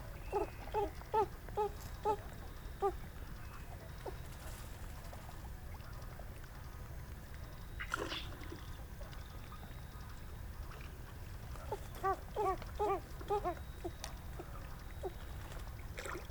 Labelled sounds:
Black-faced Cormorant (Phalacrocorax fuscescens)
- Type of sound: call